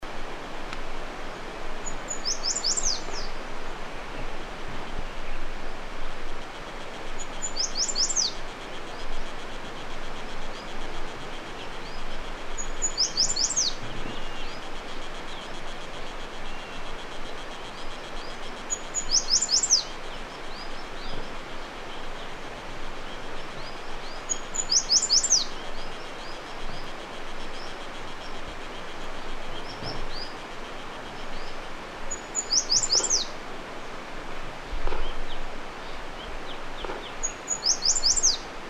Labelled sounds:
Yellow-vented Warbler (Phylloscopus cantator)
- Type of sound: song
- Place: near Sessa Orchid Sanctuary, Arunachal Pradesh, India
- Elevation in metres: 500
- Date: 2011-04-23 12:00
- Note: Altitude is approx